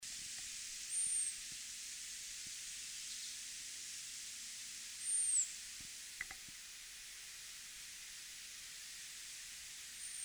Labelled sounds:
American Robin (Turdus migratorius)
- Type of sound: call
- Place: Silverbrook, Rochester Hills, Oakland County, Michigan, United States
- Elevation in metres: 300
- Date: 2016-07-22 21:00